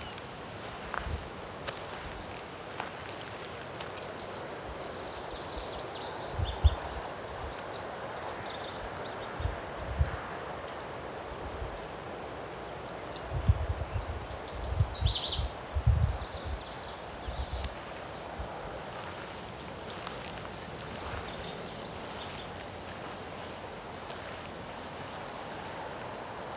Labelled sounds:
Lazuli Bunting (Passerina amoena)